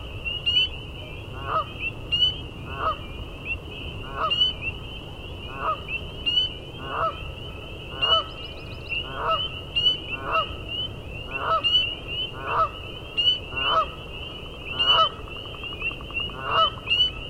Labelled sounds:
Canada Goose (Branta canadensis)
- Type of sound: call